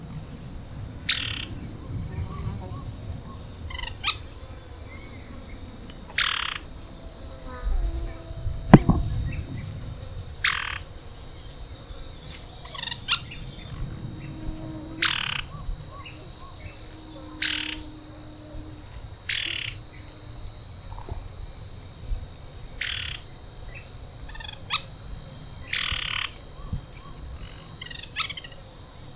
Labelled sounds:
Rufous-capped Spinetail (Synallaxis ruficapilla)
- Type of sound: call, song
- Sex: female, male
- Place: Parque Natural Augusto Rushi, São José dos Campos, SP, Brazil
- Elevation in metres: 750
- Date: 2016-12-27 07:30